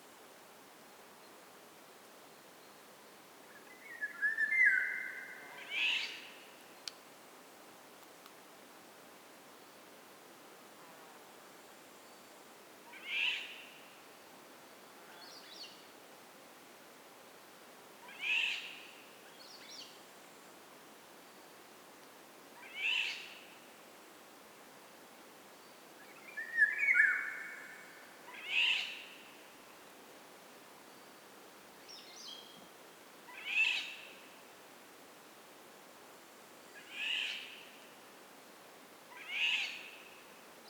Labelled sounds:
Eurasian Golden Oriole (Oriolus oriolus)